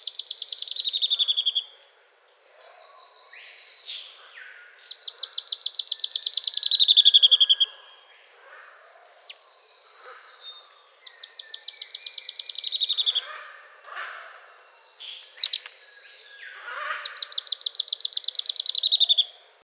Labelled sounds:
Rufous-faced Antbird (Myrmelastes rufifacies)